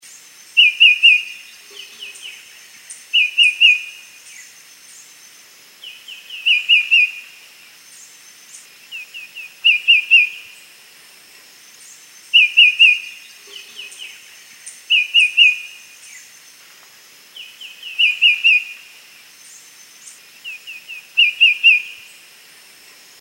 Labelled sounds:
Green Shrike-Vireo (Vireolanius pulchellus)
- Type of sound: song
- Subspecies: viridiceps
- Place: Canopy Tower, Panama
- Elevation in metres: 270
- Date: 2004-12-10 07:00